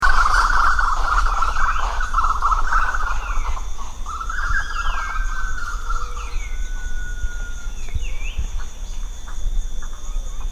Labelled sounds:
Greater Ani (Crotophaga major)
- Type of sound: song
- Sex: female, male
- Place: Estação de Pesquisa do Canguçu - Pium - Tocantins State, Brazil
- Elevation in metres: 180
- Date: 2009-11-06 08:00